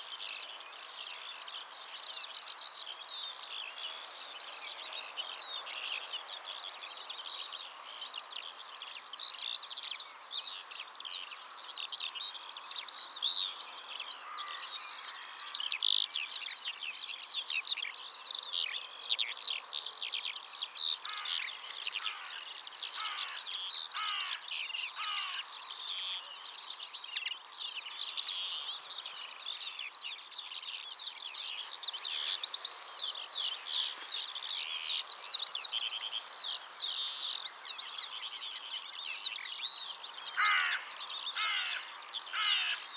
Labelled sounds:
Western Yellow Wagtail (Motacilla flava)